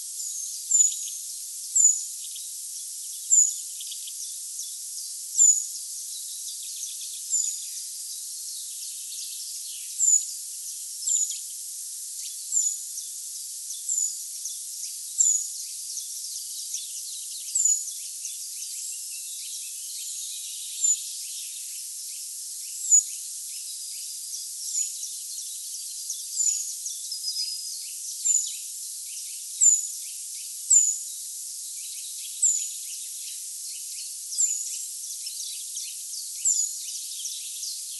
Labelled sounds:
Eurasian Treecreeper (Certhia familiaris)
- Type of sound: call